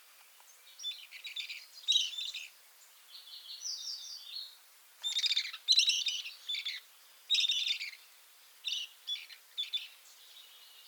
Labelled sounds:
Northern Beardless Tyrannulet (Camptostoma imberbe)
- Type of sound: call